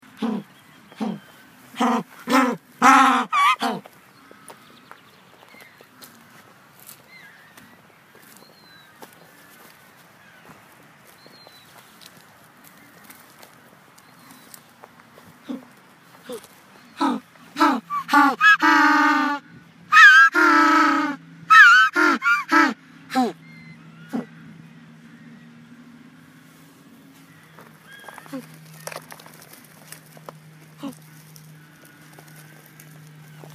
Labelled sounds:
African Penguin (Spheniscus demersus)
- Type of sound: call
- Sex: male
- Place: Bird Island, South Africa
- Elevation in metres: 10
- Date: 2014-07-22 06:00
- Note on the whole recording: Male bird territorial call. The female is on a nest with a single chick in sparse growth of mixed vegetation. The pair is one of circa 1600 pairs on the island. In the background are flight / contact calls of Cape Gannet above or at their colony. The colony constitutes 190000 individuals. The recording has not been modified in any way and is a true recording of a wild bird on an island where human interaction is restricted / off-limits